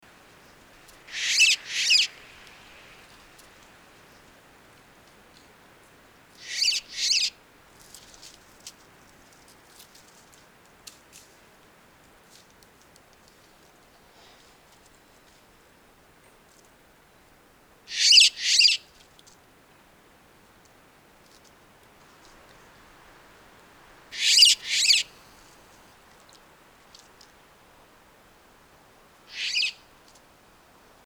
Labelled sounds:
Dwarf Jay (Cyanolyca nanus)
- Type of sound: call
- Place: Cerro San Felipe, Oaxaca, Mexico
- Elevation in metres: 2900
- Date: 2013-04-03 14:30
- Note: natural vocalization; calls from the same bird as in XC190797